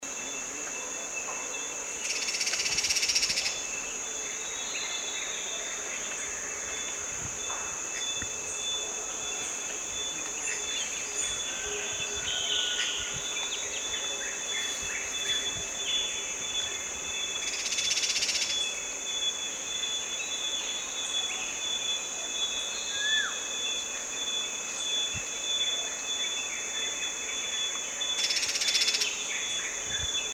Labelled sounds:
Pink-footed Puffback (Dryoscopus angolensis)
- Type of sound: call
- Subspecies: nandensis
- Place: Zimmerman Plot, Kakamega Forest, Kenya
- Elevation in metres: 1600
- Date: 2017-12-04 10:00